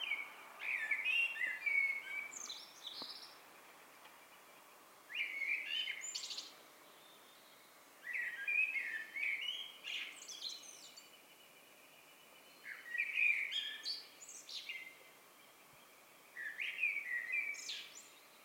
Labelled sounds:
Common Blackbird (Turdus merula)
- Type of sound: song